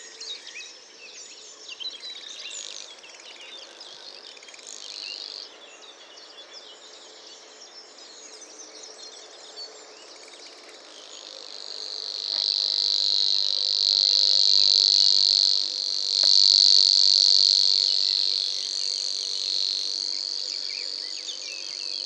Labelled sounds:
Savi's Warbler (Locustella luscinioides)
- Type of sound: call, song
- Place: Gif-sur-Yvette, Essonne, Île-de-France, France
- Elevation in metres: 70
- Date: 2020-05-30 05:30